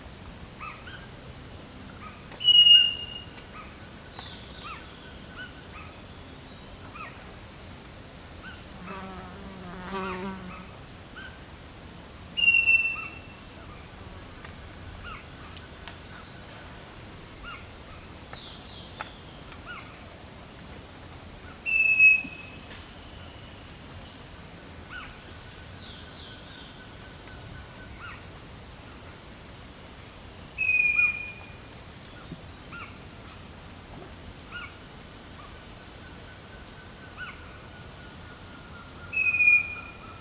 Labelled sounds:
Southern Nightingale-Wren (Microcerculus marginatus)
- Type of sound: song